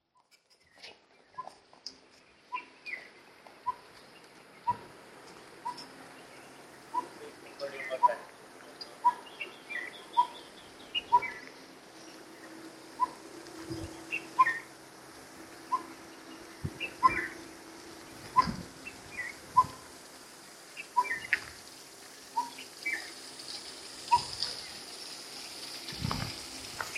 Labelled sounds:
Coppersmith Barbet (Psilopogon haemacephalus)
- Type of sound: call
- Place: Bhusawal, Jalgaon, Maharashtra, India
- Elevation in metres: 200
- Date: 2017-02-20